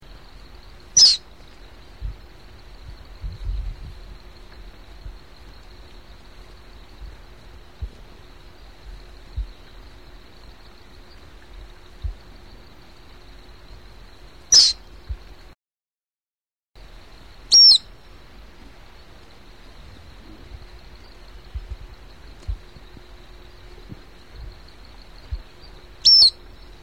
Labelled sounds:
Black-throated Thistletail (Asthenes harterti)
- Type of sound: alarm call
- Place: Cotapata Trail (behind the petrol station), La Paz, Bolivia
- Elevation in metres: 2950
- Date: 1993-11-11 16:00
- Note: A pair, possibly only one bird called. Very close. Reacted apparently to playback of the Tapaculo!Consists of two parts. The 24 seconds between were cut out